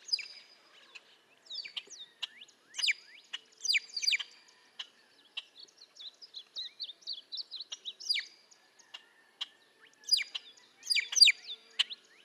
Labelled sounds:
Great-tailed Grackle (Quiscalus mexicanus)
- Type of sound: call